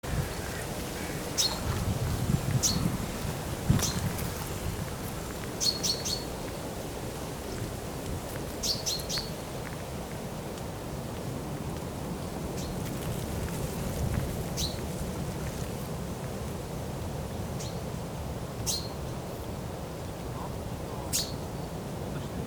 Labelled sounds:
Common Chaffinch (Fringilla coelebs)
- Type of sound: call
- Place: Kharabalinskiy rayon, Astrakhanskaya oblast', Russian Federation
- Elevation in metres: -20
- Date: 2016-10-15 08:00